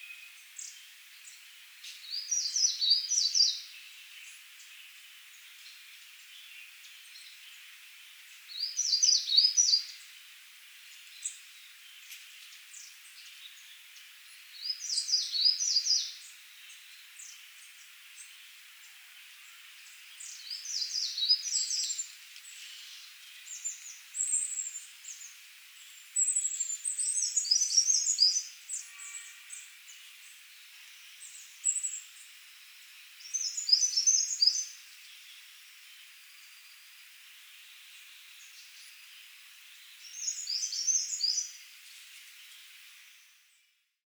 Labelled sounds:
Davison's Leaf Warbler (Phylloscopus intensior)
- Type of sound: song